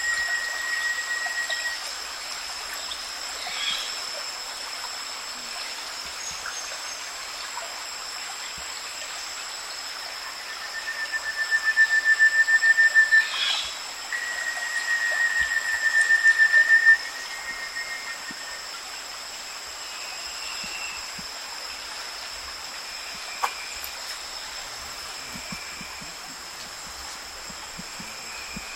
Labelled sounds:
Shining Flycatcher (Myiagra alecto)
- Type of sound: song